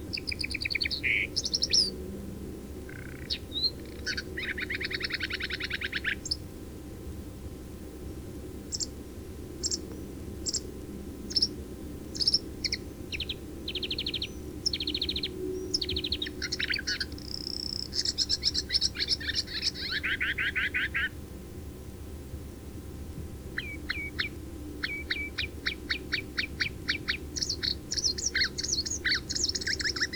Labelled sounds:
Marsh Warbler (Acrocephalus palustris)